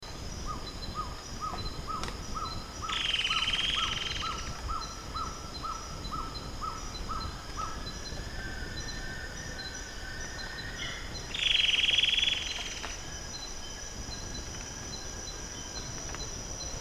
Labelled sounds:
Spot-throated Woodcreeper (Certhiasomus stictolaemus)
- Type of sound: song
- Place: Trairão, Para, Brazil
- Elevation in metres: 110
- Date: 2013-09-20 10:00